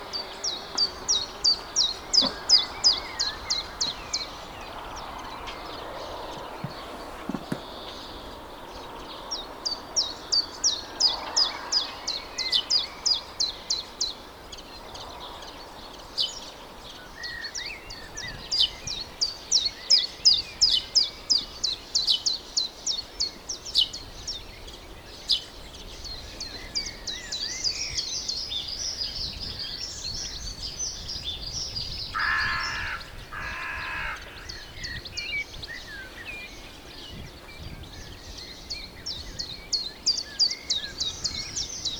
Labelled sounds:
Common Chiffchaff (Phylloscopus collybita)
- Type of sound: song
- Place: Gedser, Danmarksgade, Denmark
- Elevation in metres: 8
- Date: 2017-05-21 07:35
- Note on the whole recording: Volume increase applied